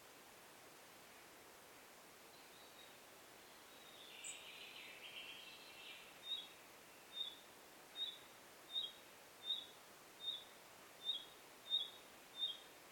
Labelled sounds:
Red-breasted Flycatcher (Ficedula parva)
- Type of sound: song